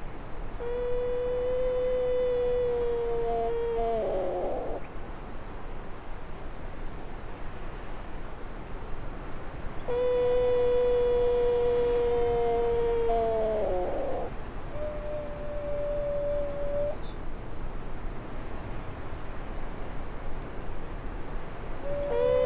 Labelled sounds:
Magenta Petrel (Pterodroma magentae)
- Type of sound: call